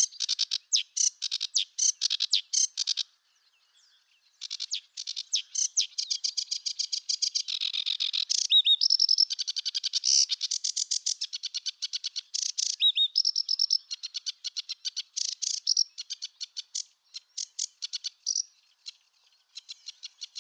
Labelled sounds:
Sedge Warbler (Acrocephalus schoenobaenus)
- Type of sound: song